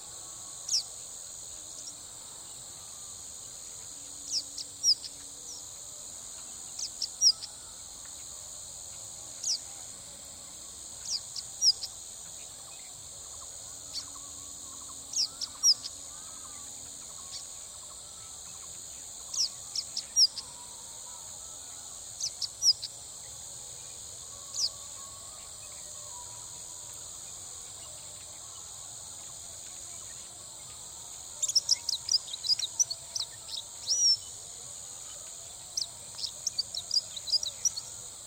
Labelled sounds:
Bengal Bush Lark (Mirafra assamica)
- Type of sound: song